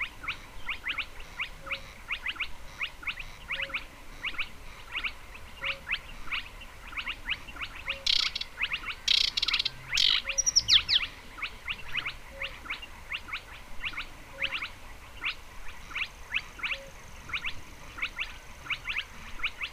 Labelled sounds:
Aquatic Warbler (Acrocephalus paludicola)
- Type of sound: night song